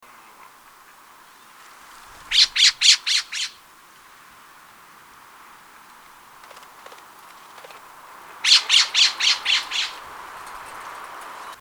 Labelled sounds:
Woodhouse's Scrub Jay (Aphelocoma woodhouseii)
- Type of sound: flight call
- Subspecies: woodhouseii
- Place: Black Canyon of the Gunnison River, Gunnison Co, CO, United States
- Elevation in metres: 2600
- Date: 2015-04-21 14:19